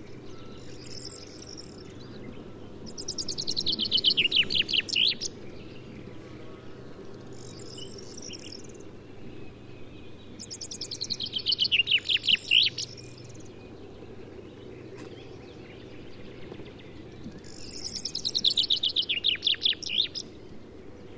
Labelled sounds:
Common Chaffinch (Fringilla coelebs)
- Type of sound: song